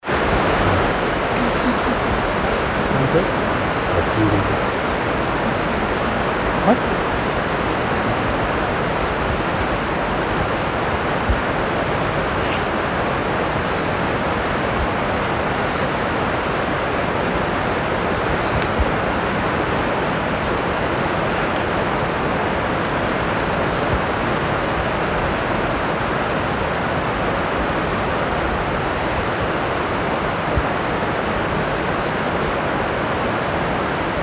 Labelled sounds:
Fiery-throated Fruiteater (Pipreola chlorolepidota)
- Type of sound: song
- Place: Zamora-Chinchipe: Río Bombuscaro, Ecuador
- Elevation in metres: 1000
- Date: 2003-03-25 07:30